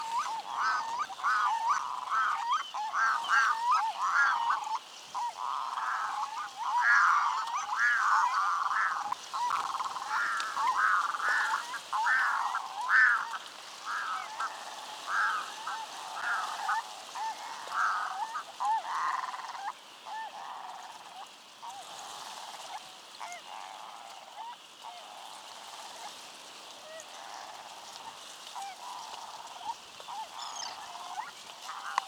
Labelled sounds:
Red-throated Loon (Gavia stellata)
- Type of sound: song
- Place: Rif, Iceland
- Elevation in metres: 10
- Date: 2018-07-17 18:00